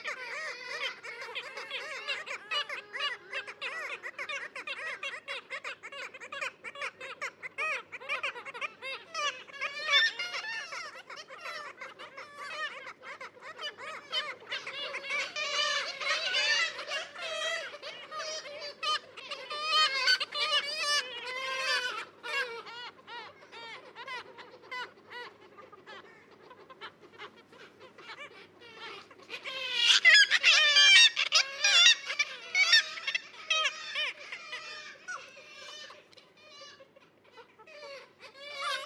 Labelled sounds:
Black-legged Kittiwake (Rissa tridactyla)
- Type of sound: call